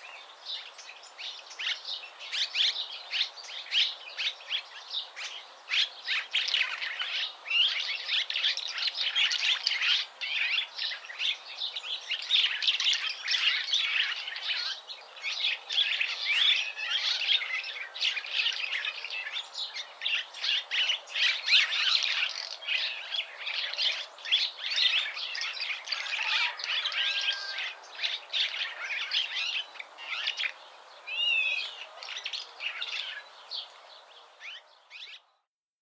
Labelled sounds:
Red-rumped Swallow (Cecropis daurica)